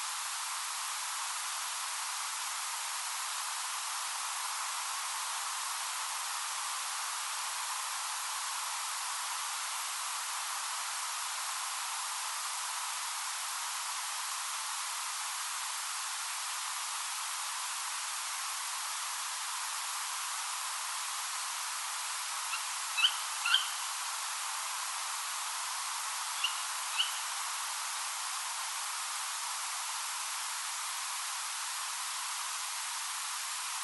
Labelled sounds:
Tawny Owl (Strix aluco)
- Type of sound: call